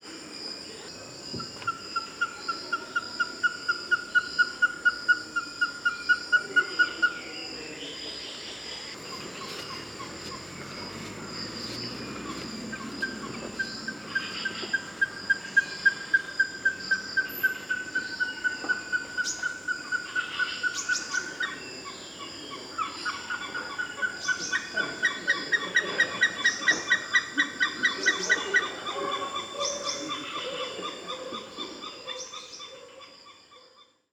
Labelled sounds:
Oriental Pied Hornbill (Anthracoceros albirostris)
- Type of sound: call
- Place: Rainforest Discovery Center, Sepilok, Sabah, Borneo, Malaysia
- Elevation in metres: 20
- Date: 2013-12-30 17:48